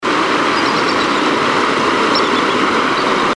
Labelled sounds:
Ibisbill (Ibidorhyncha struthersii)
- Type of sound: flight call
- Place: Jim Corbett National Park (near Garjiya), Nainital, Uttarakhand, India
- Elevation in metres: 400
- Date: 2012-11-08 07:00
- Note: lucky to seen this is very rare bird a pair feeding on koshi river bank